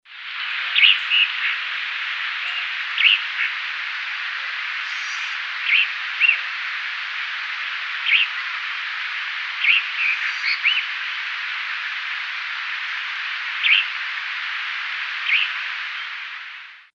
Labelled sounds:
Chilean Elaenia (Elaenia chilensis)
- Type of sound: song
- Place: Potrerillos, Mendoza, Argentina
- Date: 2007-02-19